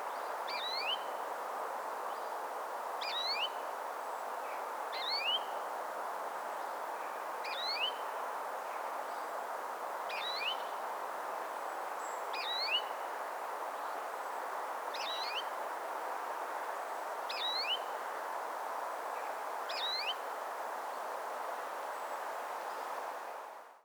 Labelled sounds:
European Greenfinch (Chloris chloris)
- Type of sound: call